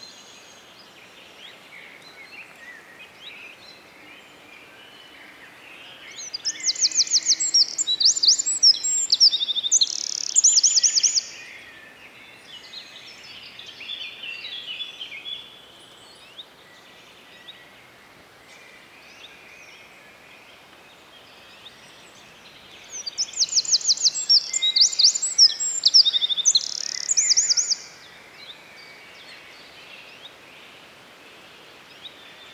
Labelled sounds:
Eurasian Wren (Troglodytes troglodytes)
- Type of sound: song